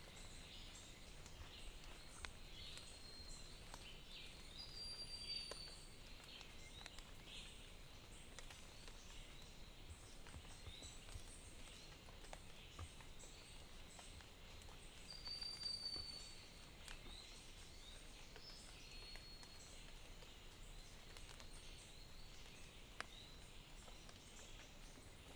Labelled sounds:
Broad-winged Hawk (Buteo platypterus)
- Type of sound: call